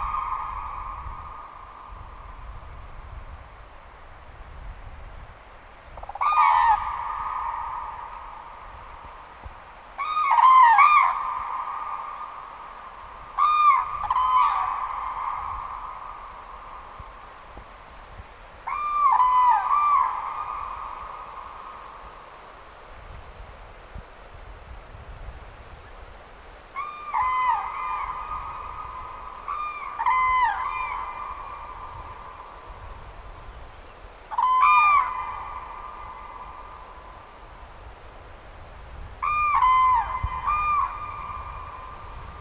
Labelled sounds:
Common Crane (Grus grus)